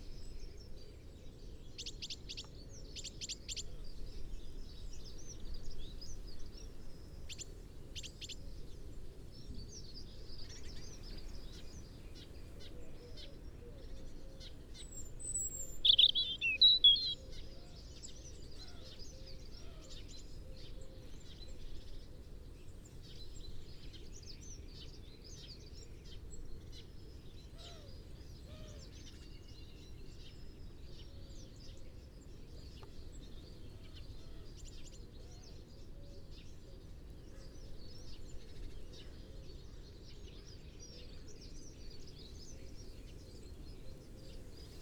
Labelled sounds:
European Robin (Erithacus rubecula)
- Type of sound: song